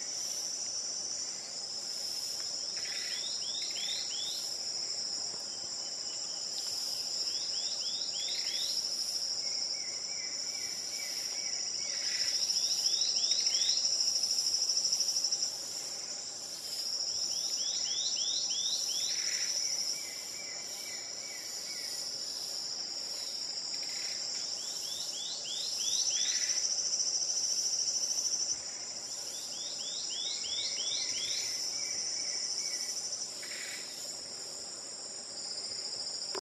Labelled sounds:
Rose-breasted Chat (Granatellus pelzelni)
- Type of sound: song